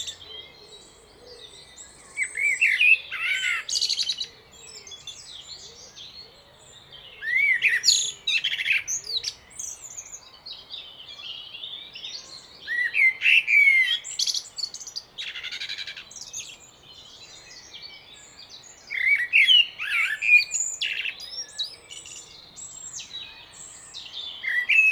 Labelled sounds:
Common Blackbird (Turdus merula)